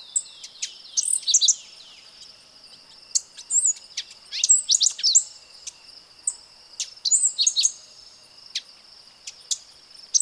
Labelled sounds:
Five-striped Sparrow (Amphispizopsis quinquestriata)